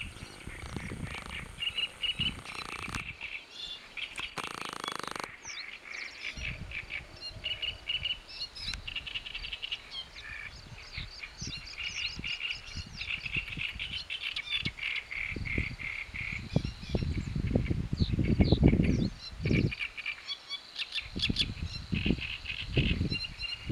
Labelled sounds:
Great Reed Warbler (Acrocephalus arundinaceus)
- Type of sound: song